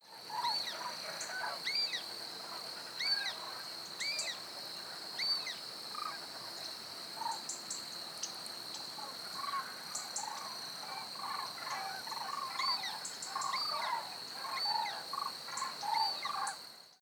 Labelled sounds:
Western Marsh Harrier (Circus aeruginosus)
- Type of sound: call
- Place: Yumurtalık Lagünleri Milli Parkı (Halep çamı ormanı), Adana, Turkey
- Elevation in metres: 0
- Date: 2020-12-13 17:00